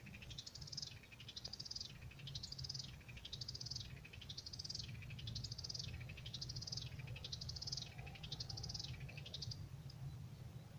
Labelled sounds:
Apolinar's Wren (Cistothorus apolinari)
- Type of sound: song
- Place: Humedal de la Florida, Bogotá, Cundinamarca, Colombia
- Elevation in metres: 2500
- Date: 2017-03-25 16:30